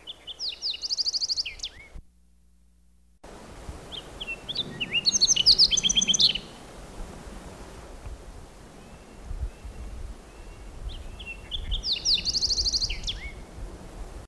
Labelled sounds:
Thick-billed Fox Sparrow (Passerella megarhyncha)
- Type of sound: song